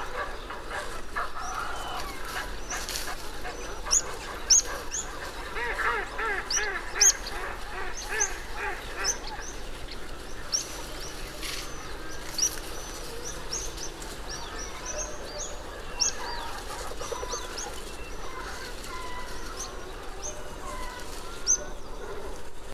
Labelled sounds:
Water Pipit (Anthus spinoletta)
- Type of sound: call